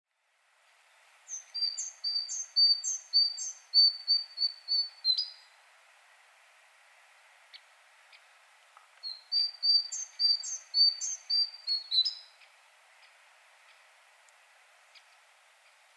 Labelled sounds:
Great Tit (Parus major)
- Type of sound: song
- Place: Gmina Iłowo-Osada (near Iłowo-Osada), Działdowo County, Warmian-Masurian Voivodeship, Poland
- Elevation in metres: 140
- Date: 2013-12-27 11:00
- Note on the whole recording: Habitat: wet deciduous forest